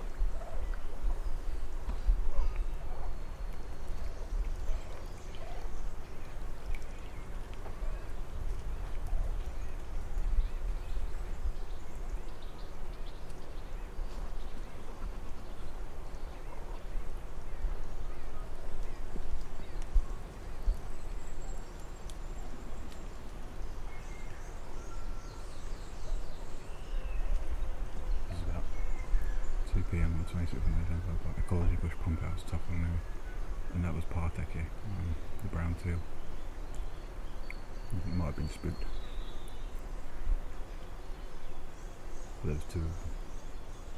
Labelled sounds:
Brown Teal (Anas chlorotis)